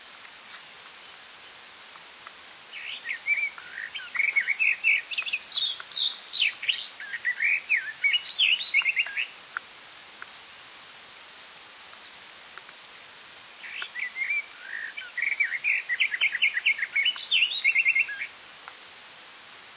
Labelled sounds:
Garden Warbler (Sylvia borin)
- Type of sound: song
- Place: La Teste-de-Buch, Gironde, Aquitaine, France
- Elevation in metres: 0
- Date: 2015-06-05 08:30
- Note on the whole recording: Observed and heard during more than 45 minutes